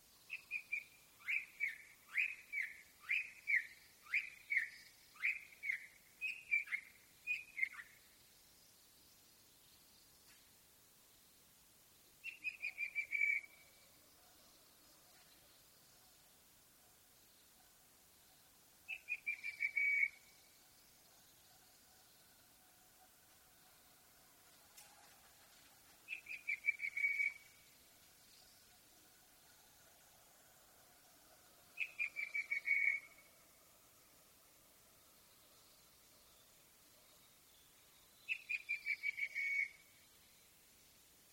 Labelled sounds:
Rusty-breasted Wren-Babbler (Gypsophila rufipectus)